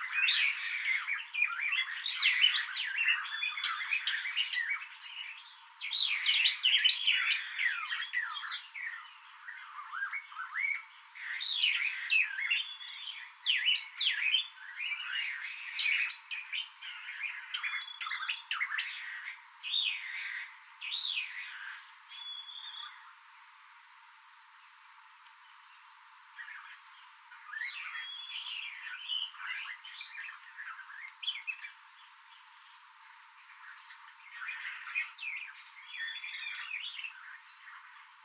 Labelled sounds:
Retz's Helmetshrike (Prionops retzii)